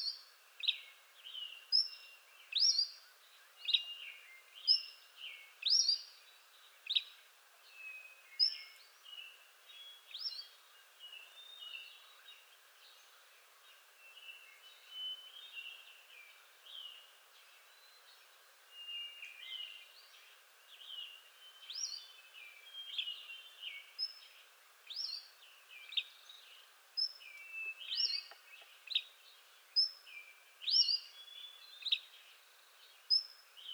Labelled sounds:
Cordilleran Flycatcher (Empidonax occidentalis)
- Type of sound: dawn song